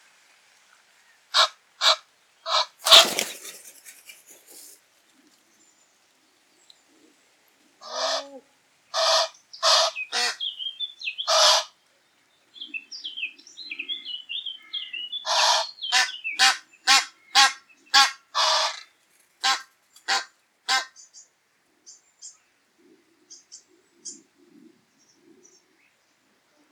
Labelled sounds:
Egyptian Goose (Alopochen aegyptiaca)
- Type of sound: call
- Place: Hensies, Hainaut, Wallonie, Belgium
- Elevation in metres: 20
- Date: 2019-06-14 09:00